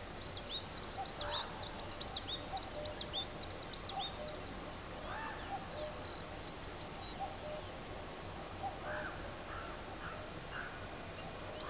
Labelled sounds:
Common Chiffchaff (Phylloscopus collybita)